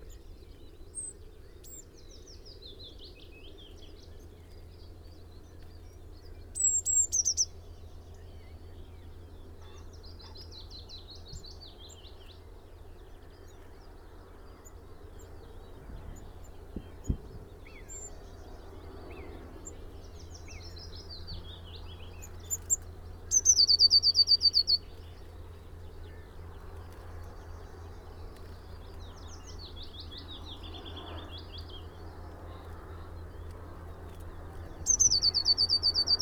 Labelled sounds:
Eurasian Blue Tit (Cyanistes caeruleus)